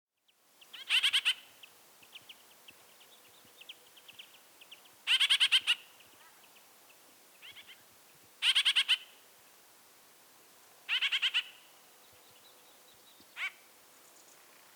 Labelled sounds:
White-winged Grosbeak (Mycerobas carnipes)
- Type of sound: call
- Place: Ziarat, Golestan Province, Iran
- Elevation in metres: 2400
- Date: 2022-04-27 09:15